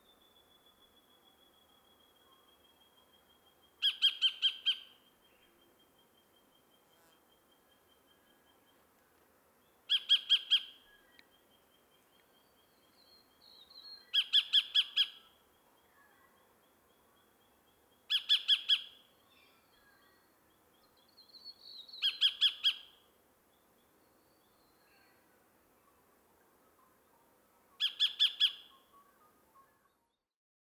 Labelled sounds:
Sacred Kingfisher (Todiramphus sanctus)
- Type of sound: song